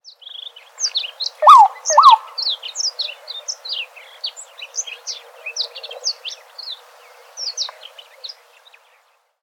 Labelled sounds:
Black-throated Canary (Crithagra atrogularis)
- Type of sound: song
- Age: adult
- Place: City of Matlosana, Southern DC, North West, South Africa
- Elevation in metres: 1400
- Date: 2020-09-12 08:00
- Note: Bird singing from top of small thorn tree